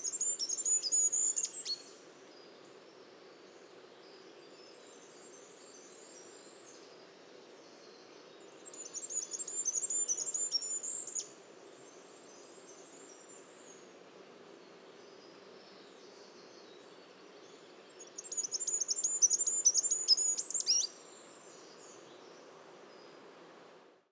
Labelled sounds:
Goldcrest (Regulus regulus)
- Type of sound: song